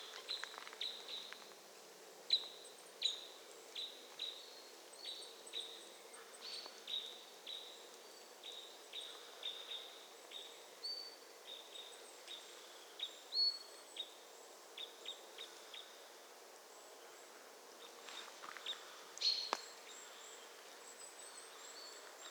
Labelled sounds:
Red Crossbill (Loxia curvirostra)
- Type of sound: flight call
- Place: Grande-Rivière Château, Jura, Bourgogne-Franche-Comté, France
- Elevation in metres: 1100
- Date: 2021-04-05 07:00